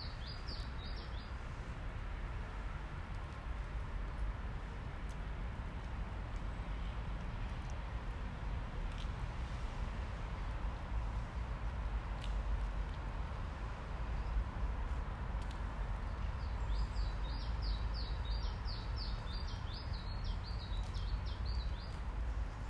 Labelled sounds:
Common Chiffchaff (Phylloscopus collybita)
- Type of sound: song